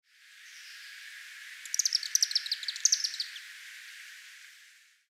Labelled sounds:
Chimney Swift (Chaetura pelagica)
- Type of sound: call, flight call
- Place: River Heights, Winnipeg, Canada
- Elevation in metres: 240
- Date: 2014-08-09 19:30